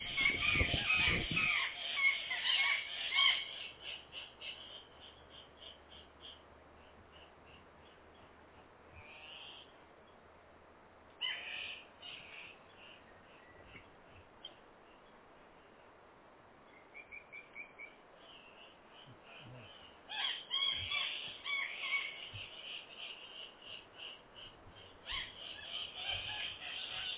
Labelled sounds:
Andean Cock-of-the-rock (Rupicola peruvianus)
- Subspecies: sanguinolentus
- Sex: male
- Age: adult
- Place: Nanegalito (near Tandayapa), Distrito Metropolitano de Quito, Pichincha, Ecuador
- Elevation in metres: 1700
- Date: 2021-09-17 06:30